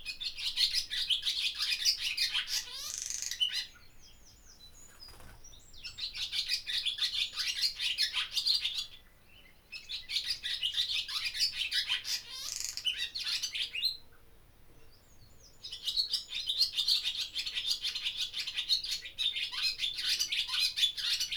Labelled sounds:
Barn Swallow (Hirundo rustica)
- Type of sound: song